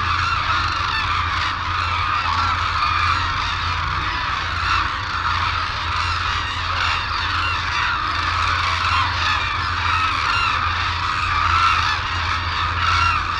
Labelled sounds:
Hooded Crane (Grus monacha)